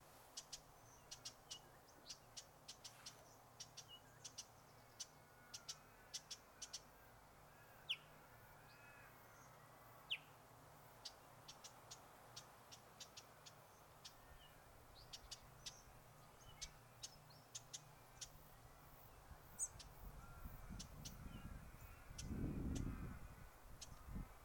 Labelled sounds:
New Holland Honeyeater (Phylidonyris novaehollandiae)
- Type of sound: call
- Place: Len Howard Conservation Park (near Erskine), City of Mandurah, Western Australia, Australia
- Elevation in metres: 0
- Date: 2021-04-10 14:30